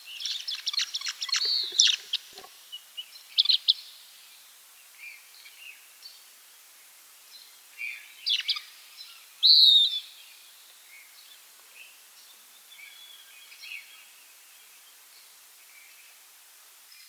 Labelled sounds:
Western Wood Pewee (Contopus sordidulus)